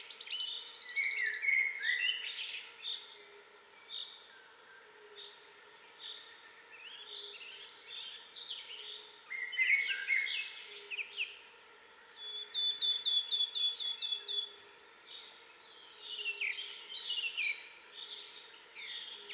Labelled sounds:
Wood Warbler (Phylloscopus sibilatrix)
- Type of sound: song